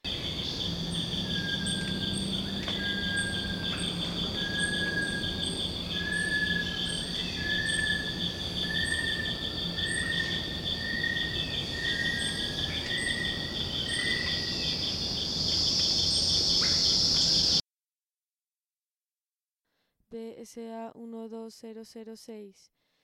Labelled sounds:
Little Tinamou (Crypturellus soui)
- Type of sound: song
- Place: Reserva privada Yotoco, Yotoco, Valle del Cauca, Colombia
- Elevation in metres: 1400
- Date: 2003-02-14